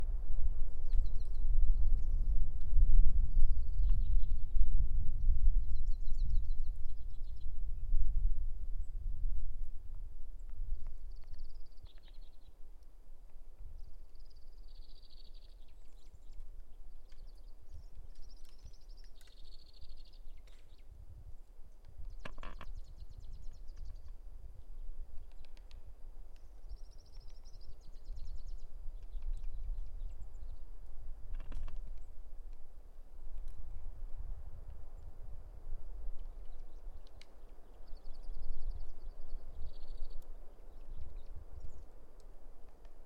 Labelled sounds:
Two-barred Crossbill (Loxia leucoptera)
- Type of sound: song
- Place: Grand Mesa, Mesa County, Colorado, United States
- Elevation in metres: 3280
- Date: 2009-02-01 14:06